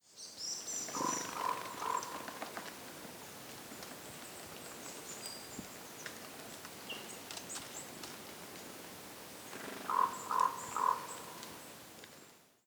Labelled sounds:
Northern Raven (Corvus corax)
- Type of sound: call
- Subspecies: corax
- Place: Naharkhoran trail, Gorgan, Golestan Province, Iran
- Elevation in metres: 950
- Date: 2019-11-23 10:40